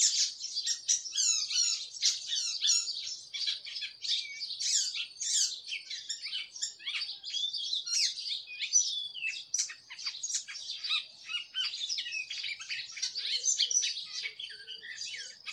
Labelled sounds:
Icterine Warbler (Hippolais icterina)
- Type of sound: song